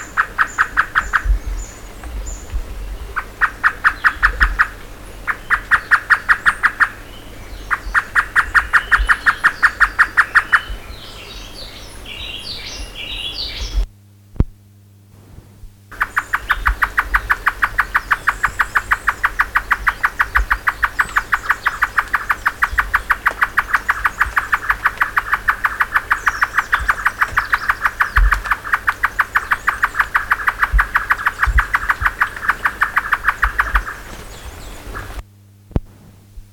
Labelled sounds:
Blackish Tapaculo (Scytalopus latrans)
- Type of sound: call